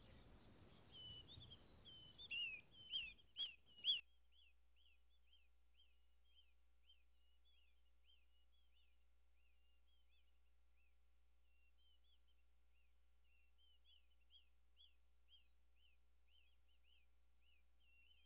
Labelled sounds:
Diederik Cuckoo (Chrysococcyx caprius)
- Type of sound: song
- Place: Greengrove Nature Reserve, Harare, Zimbabwe
- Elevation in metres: 1500
- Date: 1995-12-29 08:00